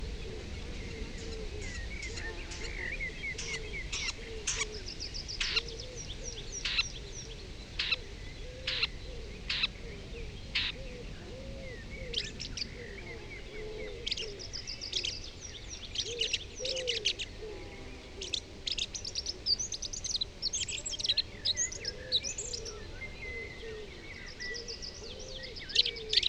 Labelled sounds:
Red-backed Shrike (Lanius collurio)
- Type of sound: song
- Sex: male
- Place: Hummelstaviken, Trögden, Uppland, Sweden
- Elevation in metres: 0
- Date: 2023-06-03 08:36
- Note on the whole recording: Surprisingly, it mimics Emberiza calandra 12:25.8, which is sedentary and breeds no closer than 500km from here . Does it perhaps also mimic Galerida cristata 00:47.2 and12:55.7, which also isn't found here? At 13:10.4 a real Apus apus is heard, immediately followed by Lanius collurio mimicking it, pretty cool. Lanius collurio makes long pauses between the song bouts. These start 00:00.0 (08'36'27 o'clock), 03:11.8 (08'39'39 o'clock), 09:01.0 (08'45'29 o'clock), 15:18.5 (08'51'46 o'clock) and18:41.3 (08'55'09 o'clock). All in all, it at least mimics Cyanistes caeruleus, Parus major, Parus palustris, Sitta europaea, Phylloscopus trochilus, Hirundo rustica, Apus apus, Turdus pilaris, Turdus viscivorus, Turdus merula, Chloris chloris, Carduelis spinus, Corvus monedula and Emberiza calandra. This is the same individual as the one heard in XC806576